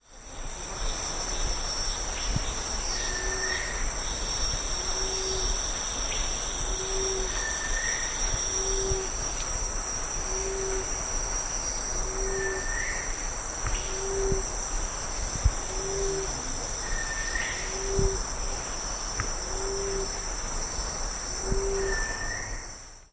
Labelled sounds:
Common Emerald Dove (Chalcophaps indica)
- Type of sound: call
- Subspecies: indica
- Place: Taman Negara, Pahang, Malaysia
- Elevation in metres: 100
- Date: 2010-08-09 07:30